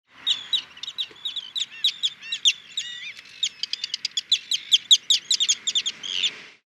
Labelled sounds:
Arctic Tern (Sterna paradisaea)
- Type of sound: call
- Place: Potter's Marsh, Anchorage, Alaska, United States
- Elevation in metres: 0
- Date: 2016-06-03 09:00